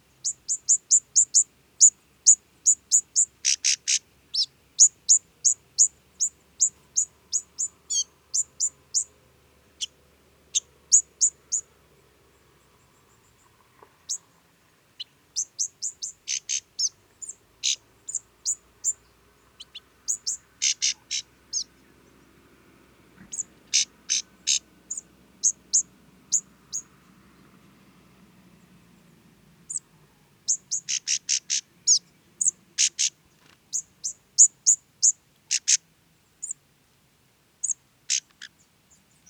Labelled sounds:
Brown Thornbill (Acanthiza pusilla)
- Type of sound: call